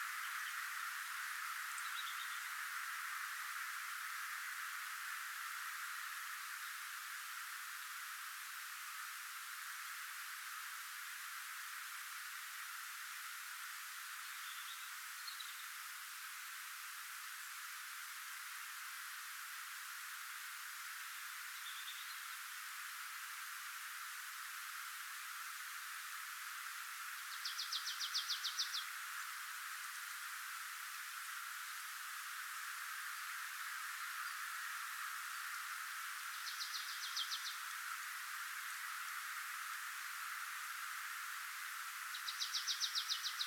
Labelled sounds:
Marsh Tit (Poecile palustris)
- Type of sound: song